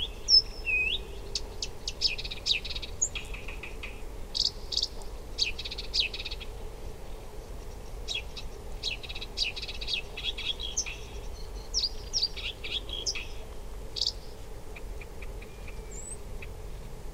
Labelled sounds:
Blyth's Reed Warbler (Acrocephalus dumetorum)